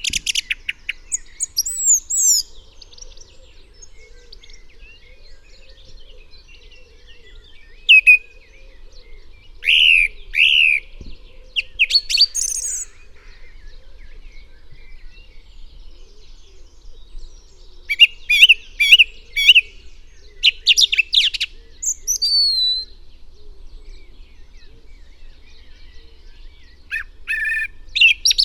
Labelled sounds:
Song Thrush (Turdus philomelos)
- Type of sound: song